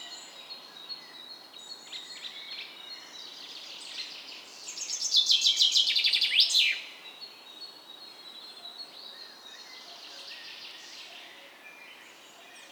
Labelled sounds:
Common Chaffinch (Fringilla coelebs)
- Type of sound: call